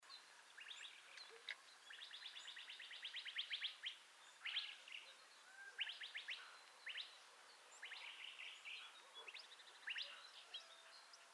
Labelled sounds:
Curve-billed Thrasher (Toxostoma curvirostre)
- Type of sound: call
- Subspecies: palmeri
- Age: adult
- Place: Dankworth Pond S.P., Graham County, Arizona, United States
- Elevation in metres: 900
- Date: 2016-10-15 06:05
- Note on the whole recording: recording no 3, individuals 3 and 4, of several today, multiple individuals around; palmeri type calls, some long, in pattern of short first note, many tall notes